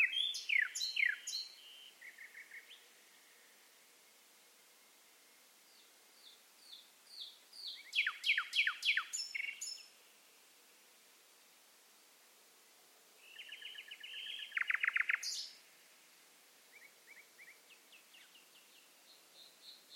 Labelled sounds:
Common Nightingale (Luscinia megarhynchos)
- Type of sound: song